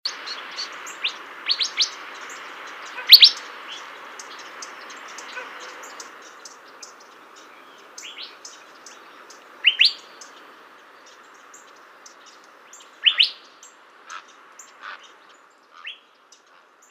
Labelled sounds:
Curve-billed Thrasher (Toxostoma curvirostre)
- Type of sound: call
- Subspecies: maculatum
- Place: Presa Chiculi, Rio Yaqui, Sonora, Mexico
- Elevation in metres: 40
- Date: 2014-12-12 07:39
- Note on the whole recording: interval shortened at 1:18 and 1:44, and could involve different individuals (but same spot); different individual(s) from recorded later (XC401089)